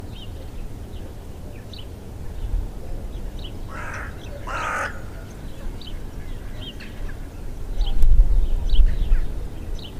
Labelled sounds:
Carrion Crow (Corvus corone)
- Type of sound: call
- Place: 's-Gravenzande, Westland, Zuid-Holland, Netherlands
- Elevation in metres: 0
- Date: 2021-06-12 08:21